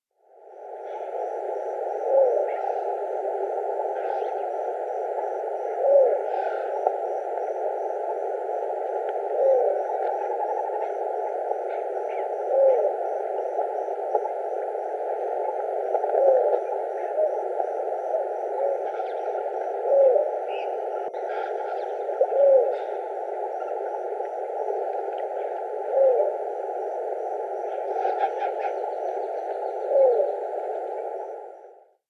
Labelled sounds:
Least Bittern (Ixobrychus exilis)
- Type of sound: call
- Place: Amazon Manu Lodge, Madre de Dios, Peru
- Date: 2009-07-23 15:00
- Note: ID certainty 100%. (Archiv. tape 544 side A track 19 seq. A)